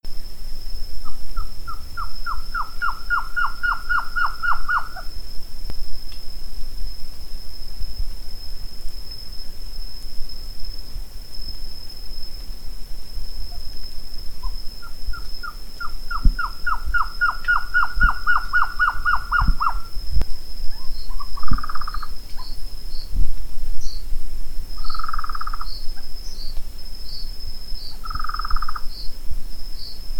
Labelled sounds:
Surucua Trogon (Trogon surrucura)
- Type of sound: call, song
- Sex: male
- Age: adult
- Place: Santa Rita do Novo Destino, Goiás, Chácara Jayrson, Brazil
- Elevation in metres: 500
- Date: 2021-01-04 7:40